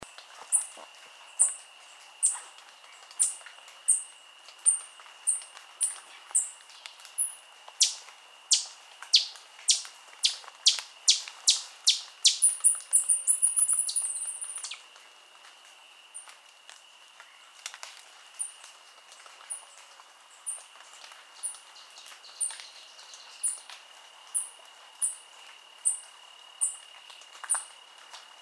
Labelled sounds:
Common Bush Tanager (Chlorospingus flavopectus)
- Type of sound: song
- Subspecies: hiaticolus
- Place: ECOAN Lodge, Abra Patricia, San Martin, Peru
- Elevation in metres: 2200
- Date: 2014-08-05 18:00
- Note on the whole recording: Natural song from unseen bird (neighbor to XC277135) in canopy (~5-7m up) in humid temperate forest on ridgetop at dusk